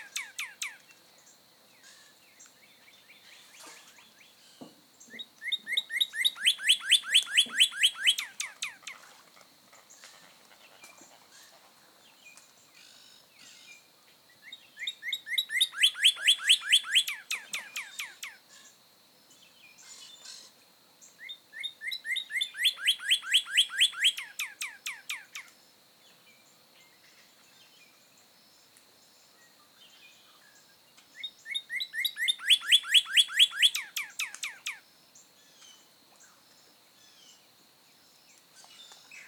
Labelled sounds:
Northern Cardinal (Cardinalis cardinalis)
- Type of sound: song